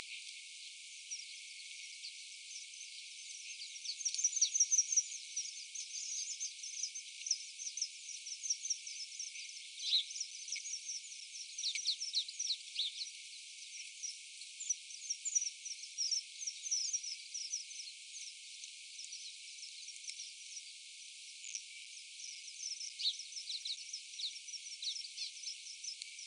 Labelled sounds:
Red Avadavat (Amandava amandava)
- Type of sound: flight call
- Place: Vega de Granada (near Fuente Vaqueros), Granada, Andalucía, Spain
- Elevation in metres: 550
- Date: 2023-01-15 11:30